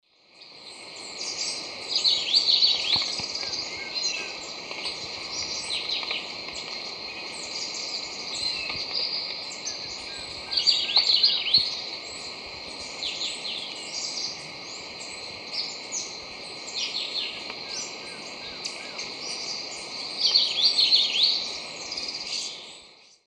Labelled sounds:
Rufous-naped Greenlet (Pachysylvia semibrunnea)
- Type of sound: song
- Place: Napo: 3 km NW Guagua Sumaco, Ecuador
- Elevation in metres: 1260
- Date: 2001-11-29